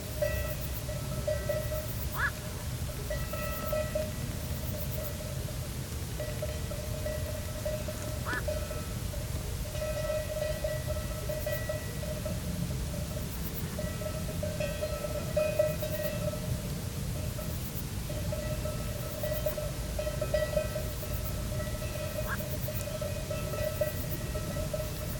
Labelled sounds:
Black-crowned Night Heron (Nycticorax nycticorax)
- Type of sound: nocturnal flight call
- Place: Sare, Pyrénées-Atlantiques, Nouvelle-Aquitaine, France
- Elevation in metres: 440
- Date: 2021-08-20 03:01